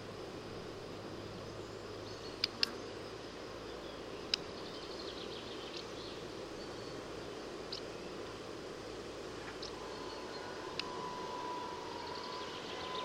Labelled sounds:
Black Redstart (Phoenicurus ochruros)
- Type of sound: call